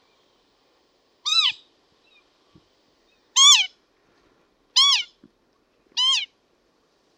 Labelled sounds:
Northern Lapwing (Vanellus vanellus)
- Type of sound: call, flight call
- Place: Matsalu National Park, Ridala Parish, Läänemaa, Estonia
- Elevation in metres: 0
- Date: 2020-07-07 21:30